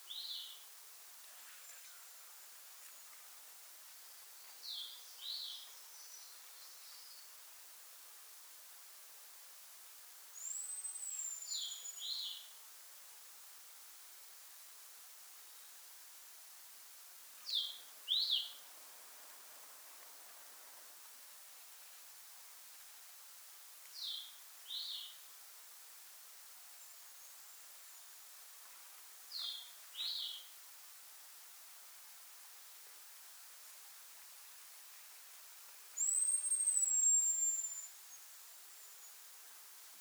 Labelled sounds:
Barred Fruiteater (Pipreola arcuata)
- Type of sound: song